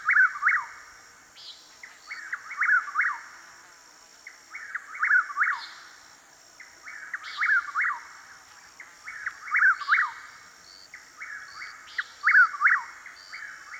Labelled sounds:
Chuck-will's-widow (Antrostomus carolinensis)
- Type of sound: song